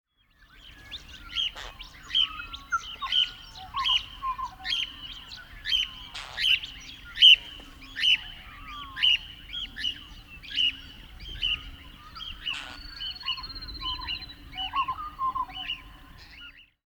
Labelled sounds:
Cockatiel (Nymphicus hollandicus)
- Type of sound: flight call
- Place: Yathong Nature Reserve, Eastern Boundary, New South Wales, Australia
- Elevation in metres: 190
- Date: 2021-10-06 08:30